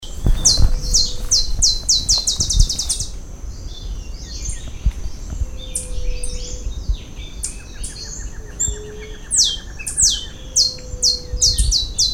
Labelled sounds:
Olive Sparrow (Arremonops rufivirgatus)
- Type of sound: song
- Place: El Rodeo, Ciudad Colon, San Jose, Costa Rica
- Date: 2009-08-08